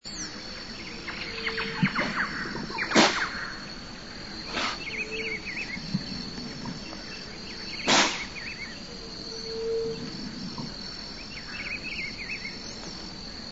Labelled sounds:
Rufous-browed Peppershrike (Cyclarhis gujanensis)
- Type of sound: song
- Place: 'Blue-throated Macaw lodge', Bolivia